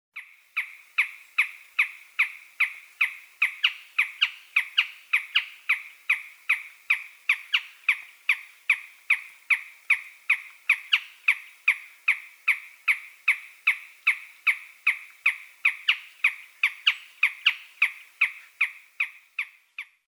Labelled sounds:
Long-tailed Tapaculo (Scytalopus micropterus)
- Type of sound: song
- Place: Napo: 'Cabañas San Isidro', 1-2 km SW Cosanga, Ecuador
- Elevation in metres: 2050